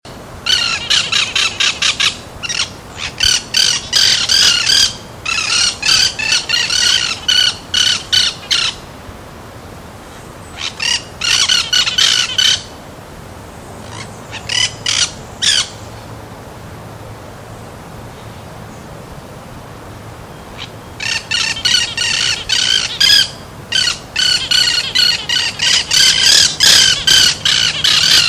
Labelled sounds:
Brown-throated Parakeet (Eupsittula pertinax)
- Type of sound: screeching
- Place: Guayabital, 1.7 km SE San Jose de los Altos, Miranda, Venezuela
- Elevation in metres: 863
- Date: 1985-01-06